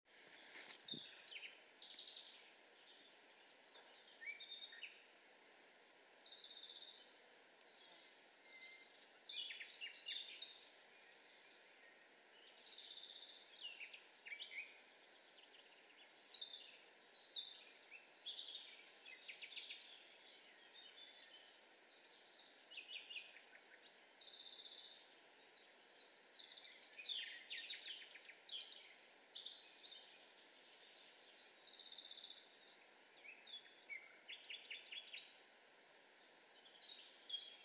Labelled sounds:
Eastern Bonelli's Warbler (Phylloscopus orientalis)
- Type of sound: song
- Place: Lesvos, Northern Aegean, Egeo, Greece
- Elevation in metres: 480
- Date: 2013-05-01 13:00